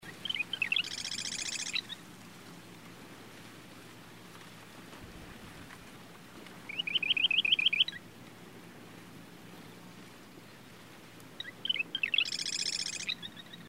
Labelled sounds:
Marsh Wren (Cistothorus palustris)
- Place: St. Marks NWR, Wakulla County, Florida, United States
- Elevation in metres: 0
- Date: 2021-05-09 11:28